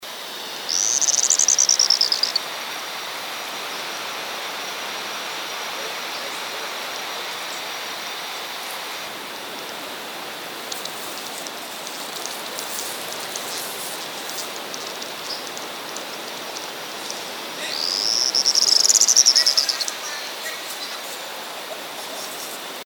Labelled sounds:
White-tipped Swift (Aeronautes montivagus)
- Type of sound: call
- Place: Cascada de San Rafael, Napo, Ecuador
- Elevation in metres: 1240
- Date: 2007-04-23 09:39
- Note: In a flock with several other swift species, circling over the waterfall